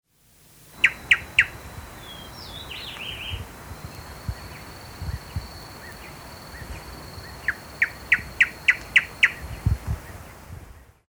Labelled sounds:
Elegant Crescentchest (Melanopareia elegans)
- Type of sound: song
- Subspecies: elegans
- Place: Loja: Tambo Negro 10 km E Macará, Ecuador
- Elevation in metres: 650
- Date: 2000-04-29 06:30